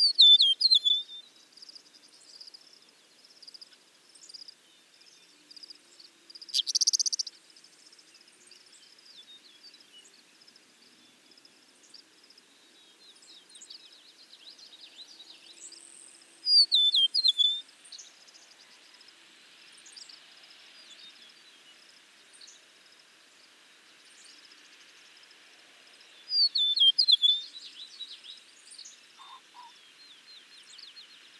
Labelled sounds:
Eastern Meadowlark (Sturnella magna)
- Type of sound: song